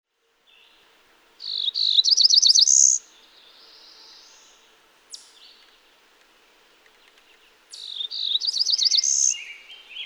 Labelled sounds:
Cerulean Warbler (Setophaga cerulea)
- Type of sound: song
- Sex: male
- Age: adult
- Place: Lowell Park, Dixon, Lee County, Illinois, United States
- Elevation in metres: 240
- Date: 2020-06-02 08:24
- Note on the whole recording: Multiple cuts from the same male, on territory, singing from the canopy approximately sixty feet (~18m) up. The black flies were horrendous, and can be heard quietly hitting the dish throughout